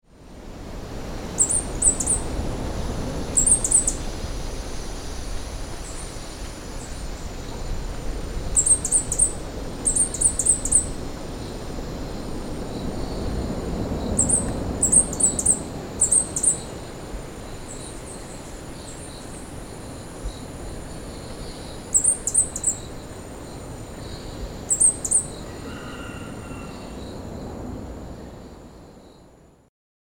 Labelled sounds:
Charming Hummingbird (Polyerata decora)
- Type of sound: song
- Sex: male
- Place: Road to Playa Caletas, Bahía Drake, Puntarenas, Costa Rica
- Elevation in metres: 130
- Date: 2023-07-06 15:25
- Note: Same individual as XC864631